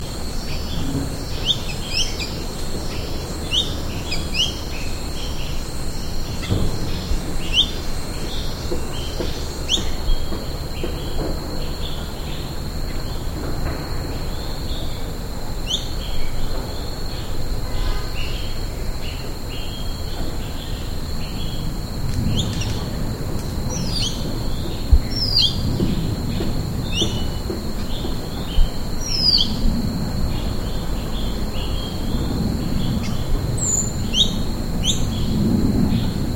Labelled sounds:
Greyish-crowned Leafbird (Chloropsis lazulina)
- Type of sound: call
- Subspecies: melliana
- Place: Guangdong province, Nan Kun Shan, China
- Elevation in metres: 550
- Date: 2011-07-03